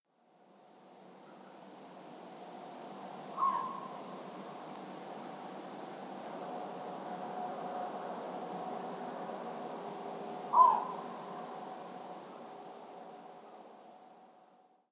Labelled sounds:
Eurasian Bittern (Botaurus stellaris)
- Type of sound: flight call, nocturnal flight call
- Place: Ida Gerhard, Netherlands
- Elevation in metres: 10
- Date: 2022-03-10 01:42